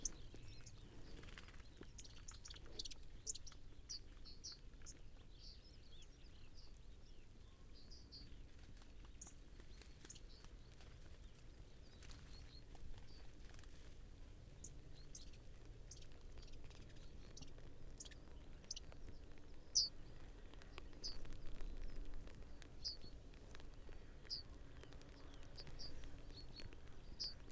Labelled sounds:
Yellowhammer (Emberiza citrinella)
- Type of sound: call, flight call
- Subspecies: citrinella
- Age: adult
- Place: Ryedale District (near Helperthorpe), North Yorkshire, England, United Kingdom
- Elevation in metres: 80
- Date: 2020-03-30 06:50
- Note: Yellowhammer call ... dpa 4060s in parabolic to MixPre3 ... not filtered ... background noise ... rain